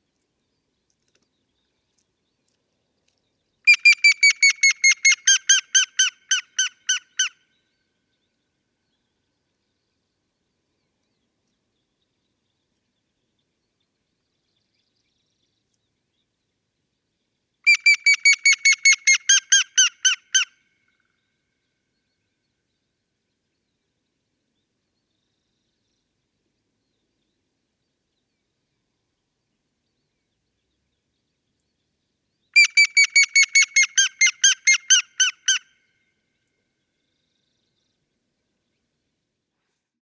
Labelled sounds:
Grey-headed Woodpecker (Picus canus)
- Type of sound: song